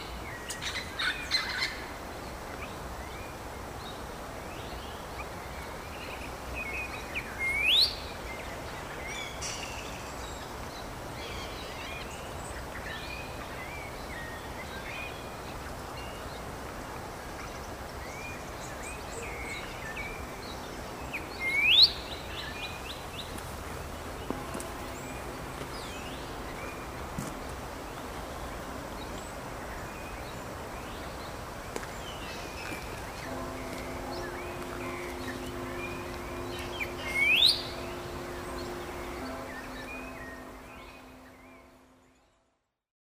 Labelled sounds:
Cinnamon-bellied Saltator (Saltator grandis)